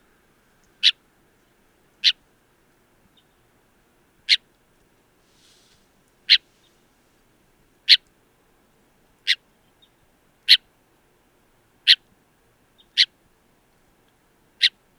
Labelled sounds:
Black Rosy Finch (Leucosticte atrata)
- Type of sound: call